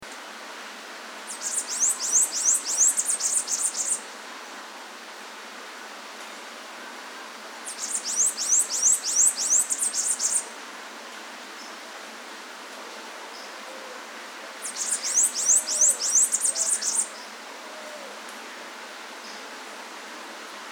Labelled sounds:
Bananaquit (Coereba flaveola)
- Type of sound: song
- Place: Reserva Ecológica dos Petroleiros, Tinguá, Nova Iguaçu, RJ, Brazil
- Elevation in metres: 80
- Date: 2020-09-30 11:00